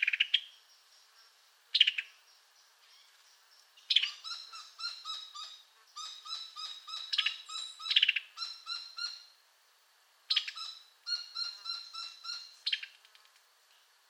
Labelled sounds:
Summer Tanager (Piranga rubra)
- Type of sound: call